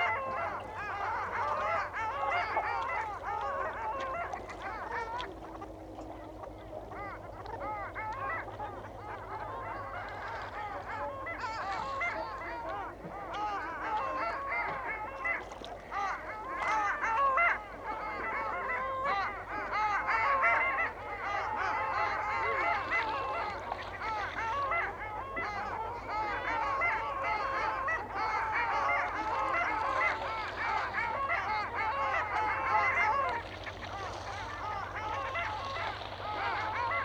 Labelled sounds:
Long-tailed Duck (Clangula hyemalis)
- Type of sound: song